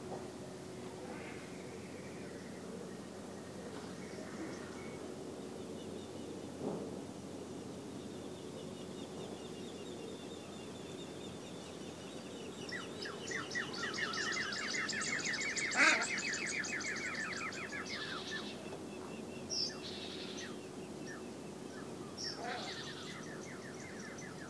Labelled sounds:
Common Shelduck (Tadorna tadorna)
- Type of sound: call, flight call, wing beats
- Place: Knott End-on-Sea, Fylde, Lancashire, England, United Kingdom
- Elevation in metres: 0
- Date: 2018-03-09 13:18